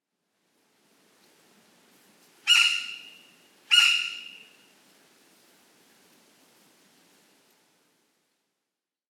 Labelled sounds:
Laced Woodpecker (Picus vittatus)
- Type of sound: call
- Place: near Haew Suwat Waterfall, Khao Yai National Park, Thailand
- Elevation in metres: 650
- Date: 2016-04-26 17:30